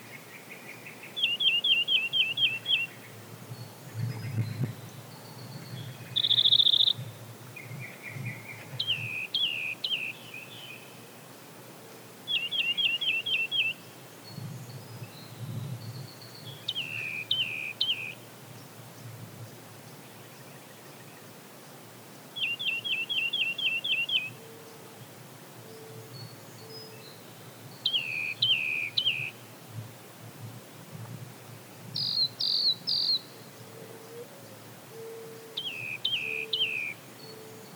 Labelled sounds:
Rock Wren (Salpinctes obsoletus)
- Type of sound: song